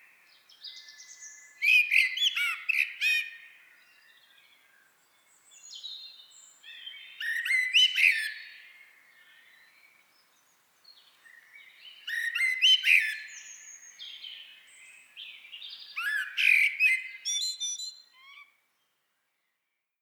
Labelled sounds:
Common Blackbird (Turdus merula)
- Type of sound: song